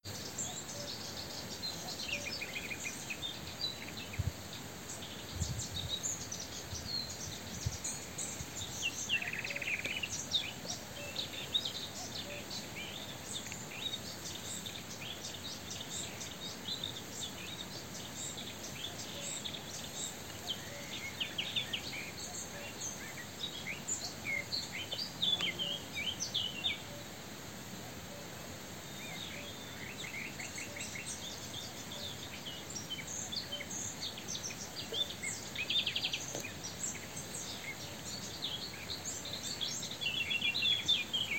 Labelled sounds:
Melodious Warbler (Hippolais polyglotta)
- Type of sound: song
- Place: Cuenca Alta del Manzanares (near Colmenar Viejo), Madrid, Comunidad de Madrid, Spain
- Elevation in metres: 1100
- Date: 2020-05-25 9:17